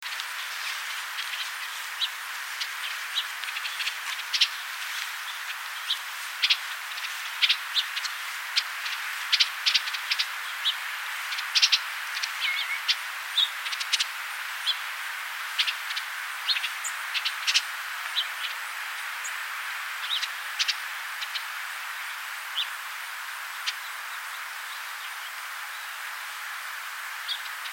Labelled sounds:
Eastern Bluebird (Sialia sialis)
- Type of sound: call
- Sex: female, male
- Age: adult
- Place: John James Audubon Center (near Audubon), Montgomery County, Pennsylvania, United States
- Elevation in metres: 50
- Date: 2019-11-11 14:54